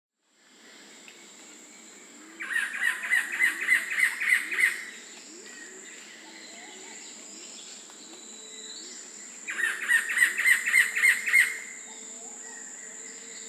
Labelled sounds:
Buff-breasted Paradise Kingfisher (Tanysiptera sylvia)
- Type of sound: song
- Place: Julatten, Mareeba Shire, Queensland, Australia
- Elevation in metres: 440
- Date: 2020-01-13 18:00